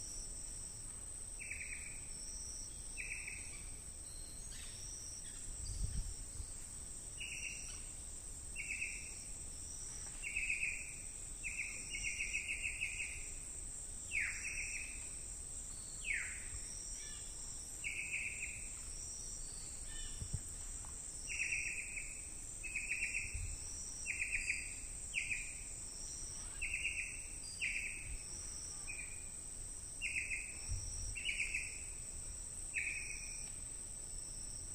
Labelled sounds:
Cayenne Jay (Cyanocorax cayanus)
- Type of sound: call?
- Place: Grand-Santi, saut Mankaba, French Guiana
- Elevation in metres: 70
- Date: 2021-07-09 17:00
- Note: Rare bird in French Guiana, found mainly in south part of the country. Around Grand Santi is one of the best spot to find the species